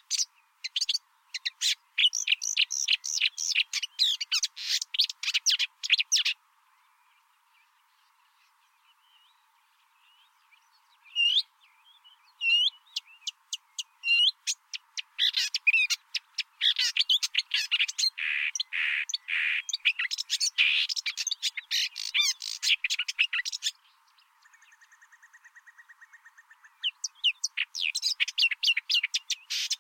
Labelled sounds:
Marsh Warbler (Acrocephalus palustris)
- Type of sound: song